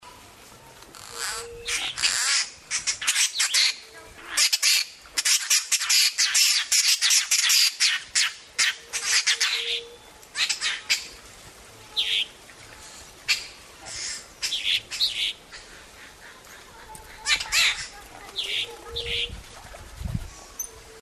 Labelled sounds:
Fasciated Wren (Campylorhynchus fasciatus)
- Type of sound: call, song
- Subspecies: pallescens
- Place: Parque Nacional Machalilla, Manabí, Ecuador
- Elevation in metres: 60
- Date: 2012-07-25 08:00